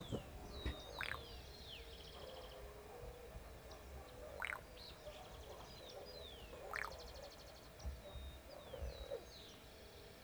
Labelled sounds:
Croaking Ground Dove (Columbina cruziana)
- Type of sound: call
- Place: San Miguel de Azapa, XV Region, Chile
- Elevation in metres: 260
- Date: 2015-10-28 10:30